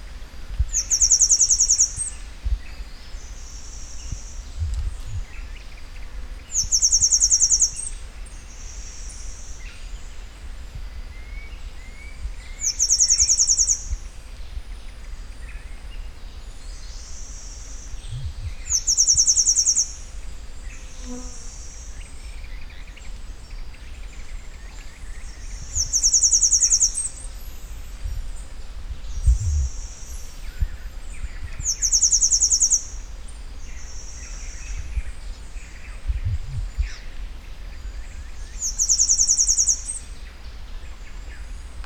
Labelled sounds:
Temminck's Seedeater (Sporophila falcirostris)
- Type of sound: song